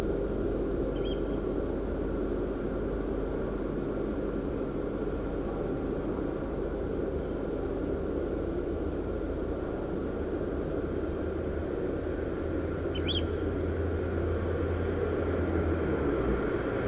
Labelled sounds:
Eurasian Oystercatcher (Haematopus ostralegus)
- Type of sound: flight call, nocturnal flight call
- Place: Avignon, Vaucluse, Provence-Alpes-Côte d'Azur, France
- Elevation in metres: 20
- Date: 2021-04-02 21:31